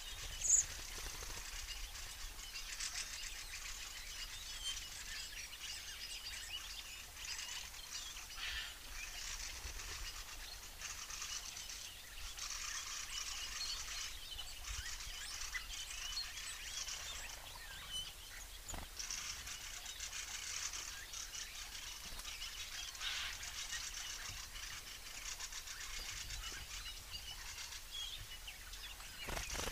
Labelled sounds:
Mistle Thrush (Turdus viscivorus)